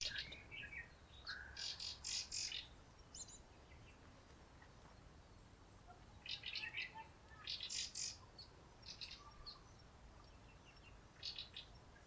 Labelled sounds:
Yemen Thrush (Turdus menachensis)
- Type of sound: call
- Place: Abha, Aseer Province, Saudi Arabia
- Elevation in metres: 2500
- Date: 2020-07-28 13:00